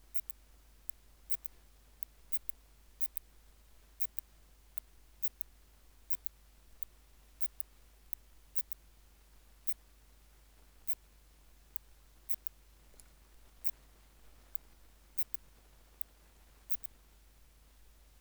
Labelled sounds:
Sickle-bearing Bush-cricket (Phaneroptera falcata)